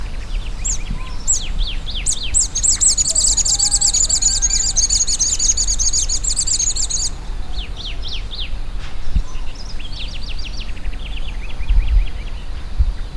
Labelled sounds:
Scrub Tanager (Stilpnia vitriolina)
- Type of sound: song
- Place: El Reodo, Copacabana, Antioquia, Colombia
- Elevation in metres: 1600
- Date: 2016-01-26 10:00